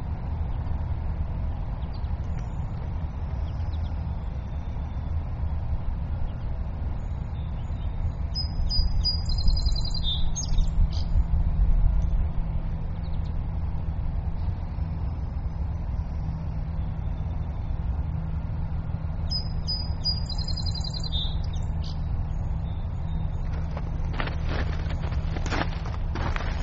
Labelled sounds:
Song Sparrow (Melospiza melodia)
- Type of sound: song